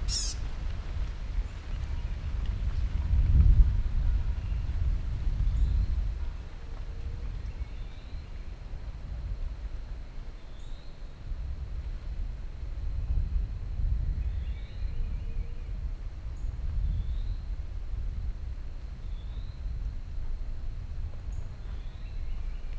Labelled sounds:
Red-legged Honeycreeper (Cyanerpes cyaneus)